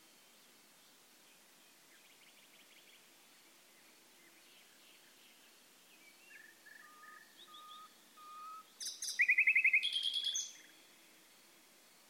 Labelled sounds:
Common Nightingale (Luscinia megarhynchos)
- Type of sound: song